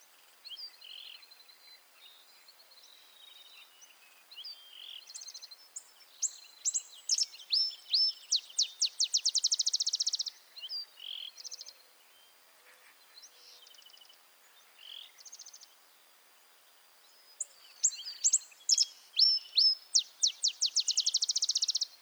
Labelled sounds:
Botteri's Sparrow (Peucaea botterii)
- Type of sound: song